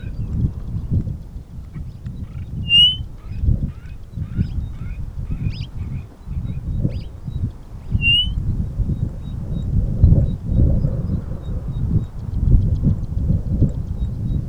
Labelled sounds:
Cape Longclaw (Macronyx capensis)
- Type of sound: call